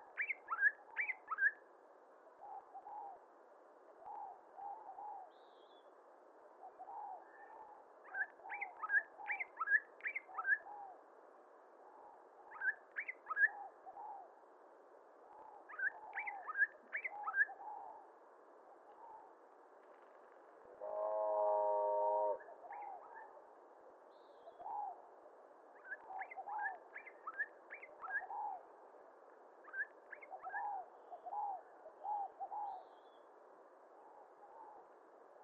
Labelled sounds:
Inca Dove (Columbina inca)
- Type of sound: song